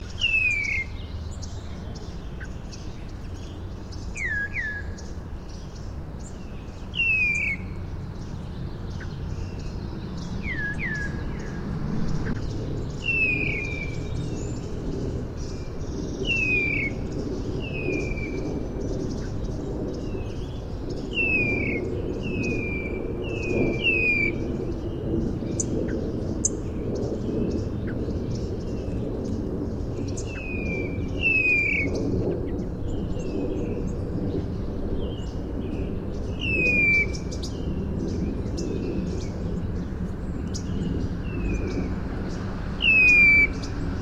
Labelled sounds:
Rufous-backed Thrush (Turdus rufopalliatus)
- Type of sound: call
- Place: Mx, Distrito Federal, Lomas de Bezares, Calle Colina, Mexico
- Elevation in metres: 2400
- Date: 2016-03-02 07:00